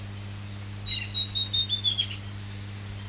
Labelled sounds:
Southern Chestnut-tailed Antbird (Sciaphylax hemimelaena)
- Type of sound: song
- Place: Cocha Cashu Biological Station, Manu National Park, Peru
- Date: 2001-09-04